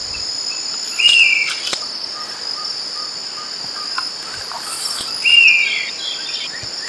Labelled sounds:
Grey-lined Hawk (Buteo nitidus)
- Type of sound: song
- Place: Estreito, Maranhão Fazenda Posse, Brazil
- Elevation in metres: 300
- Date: 2019-07-16 7:19